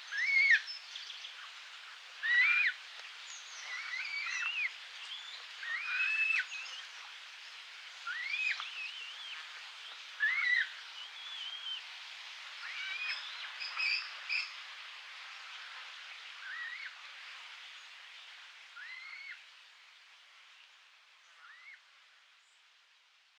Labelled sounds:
Eurasian Coot (Fulica atra)
- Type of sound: call